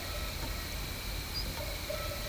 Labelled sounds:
Ortolan Bunting (Emberiza hortulana)
- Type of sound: nocturnal flight call
- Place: Sare, Pyrénées-Atlantiques, Nouvelle-Aquitaine, France
- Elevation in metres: 440
- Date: 2021-09-02 05:40
- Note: "Tsrp" call